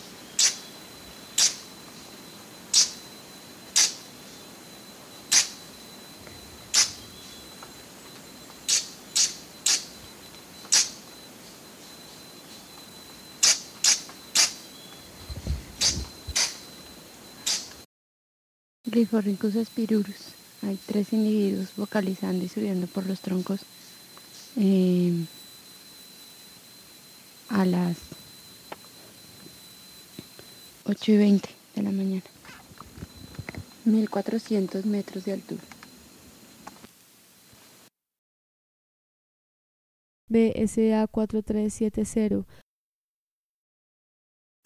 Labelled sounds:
Wedge-billed Woodcreeper (Glyphorynchus spirurus)